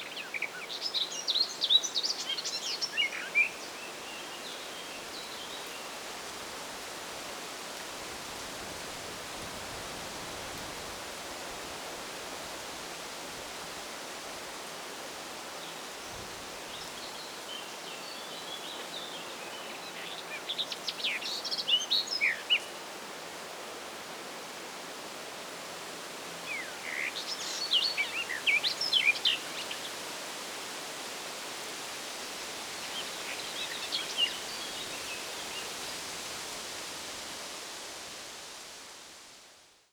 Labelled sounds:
Garden Warbler (Sylvia borin)